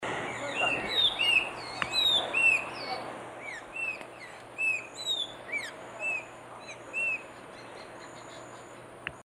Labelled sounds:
Micronesian Starling (Aplonis opaca)
- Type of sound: song
- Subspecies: orii
- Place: Ngarmeduu Bay Conservation Area, Koror, Palau
- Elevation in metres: 10
- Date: 2002-02-01 05:00